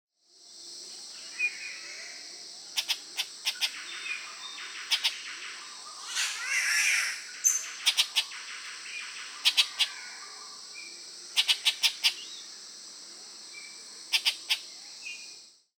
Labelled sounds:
Grey-headed Robin (Heteromyias cinereifrons)
- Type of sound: call
- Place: Wooroonooran, Tablelands Regional, Queensland, Australia
- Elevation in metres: 700
- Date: 2020-01-15 09:00